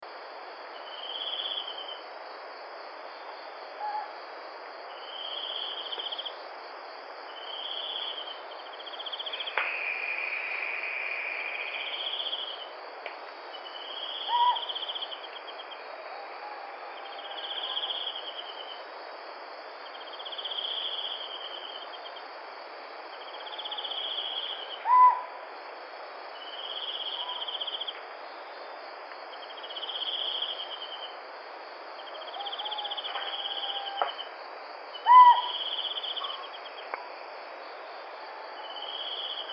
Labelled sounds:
Rinjani Scops Owl (Otus jolandae)
- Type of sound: song
- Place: Gunung Rinjani, above Senaru, Lombok, West Nusa Tenggara, Indonesia
- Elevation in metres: 550
- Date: 2012-11-14 04:04